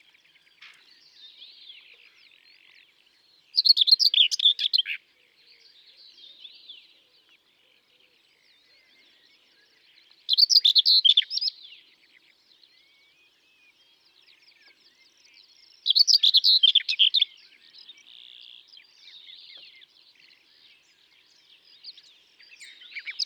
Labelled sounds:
Common Whitethroat (Curruca communis)
- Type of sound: song